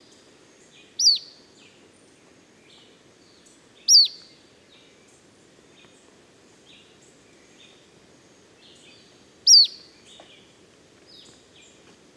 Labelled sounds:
Caribbean Elaenia (Elaenia martinica)
- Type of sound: call
- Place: Edmond Forest Reserve, St Lucia
- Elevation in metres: 420
- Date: 2005-07-09 11:00